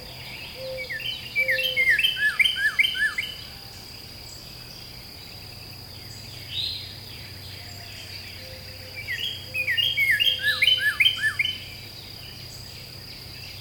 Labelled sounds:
Northern Cardinal (Cardinalis cardinalis)
- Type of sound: song